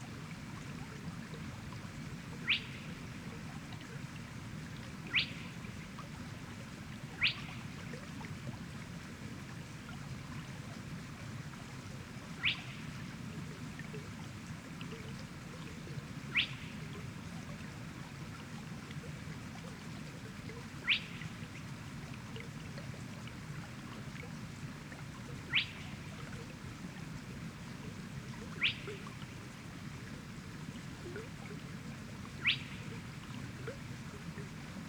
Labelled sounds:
Spotted Crake (Porzana porzana)
- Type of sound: song